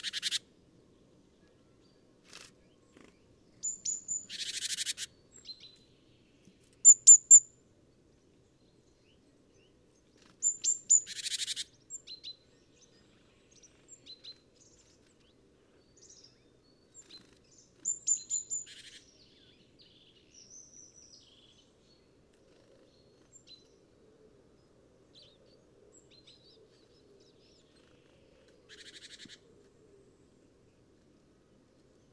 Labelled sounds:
Great Tit (Parus major)